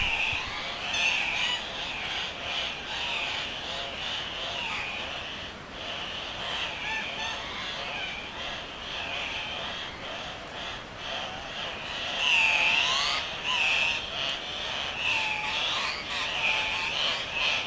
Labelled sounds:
Andean Cock-of-the-rock (Rupicola peruvianus)
- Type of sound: call
- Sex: male
- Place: Parque Natural Jardín de Rocas (near Jardín), Jardín, Antioquia, Colombia
- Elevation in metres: 1700
- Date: 2020-03-13 14:30